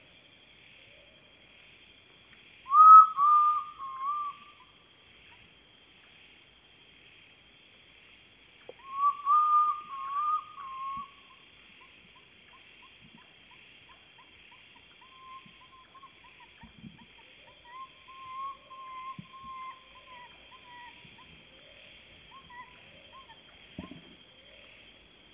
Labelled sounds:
Oriental Bay Owl (Phodilus badius)
- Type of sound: song
- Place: Choam Ksant, Preah Vihear, Cambodia
- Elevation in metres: 110
- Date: 2015-03-07 20:00